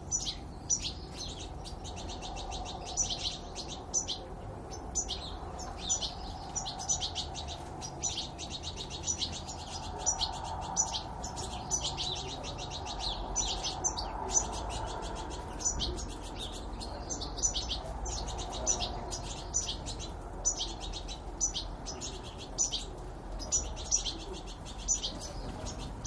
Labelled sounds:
European Goldfinch (Carduelis carduelis)